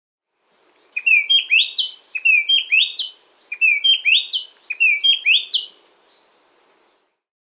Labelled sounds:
Grey-breasted Wood Wren (Henicorhina leucophrys)
- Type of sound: song
- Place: Reserva Forestal el Palmar - cerca a la Casa, Corregimiento de Juntas, Ibagué, Tolima, Colombia
- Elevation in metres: 2100
- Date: 2017-05-26 10:14